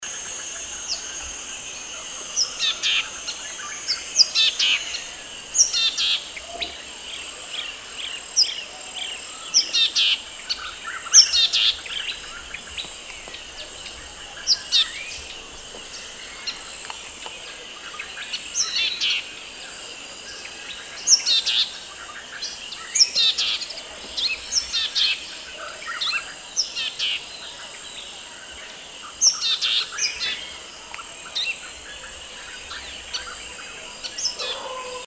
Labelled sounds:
White-bellied Tit (Melaniparus albiventris)
- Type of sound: call
- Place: Mankon Sacred Forest, Mankon, Cameroon
- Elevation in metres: 1300
- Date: 2012-04-03
- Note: two birds moving through the canopy of open woodland next to the forest